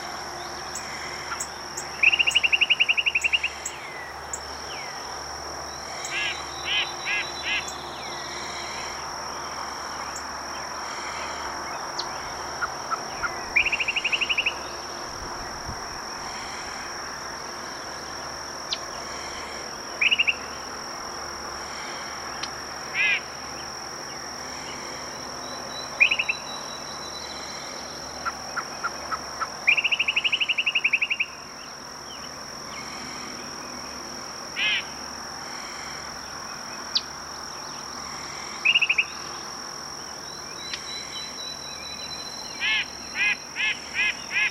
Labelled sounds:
Yellow-breasted Chat (Icteria virens)
- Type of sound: flight call, song
- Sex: male
- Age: adult
- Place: Miami Township (near Cleves), Hamilton County, Ohio, United States
- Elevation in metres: 240
- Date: 2023-05-31 09:16
- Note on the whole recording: Bird singing from dense tangle (thicket) in field with scattered deciduous trees. Field surrounded by forest at its edges